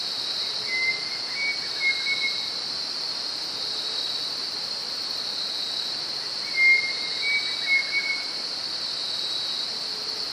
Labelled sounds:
Pavonine Cuckoo (Dromococcyx pavoninus)
- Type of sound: song
- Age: adult
- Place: Goiânia, Goiás, Fazenda Lageado, Brazil
- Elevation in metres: 900
- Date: 2021-06-11 6:28